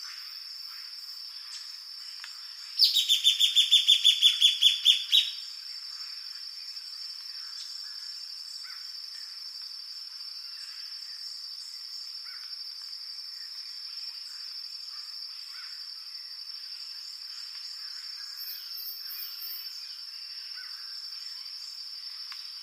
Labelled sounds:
Lesser Woodcreeper (Xiphorhynchus fuscus)
- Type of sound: song
- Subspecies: fuscus
- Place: Reserva Ecológica de Guapi Açu (REGUA), RJ, Brazil
- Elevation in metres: 30
- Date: 2015-10-04 08:30